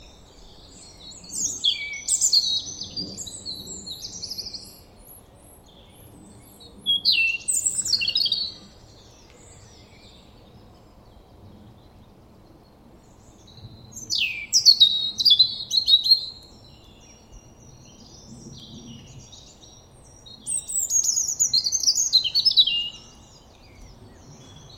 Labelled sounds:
European Robin (Erithacus rubecula)
- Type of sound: song
- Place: Ligugé, Vienne, Nouvelle-Aquitaine, France
- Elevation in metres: 120
- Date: 2018-03-17 08:00
- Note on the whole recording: Park surrounded by woods